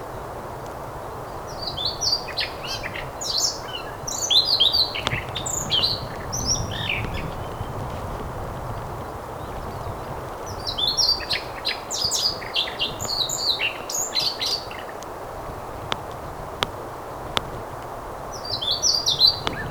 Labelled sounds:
Siberian Rubythroat (Calliope calliope)
- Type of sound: song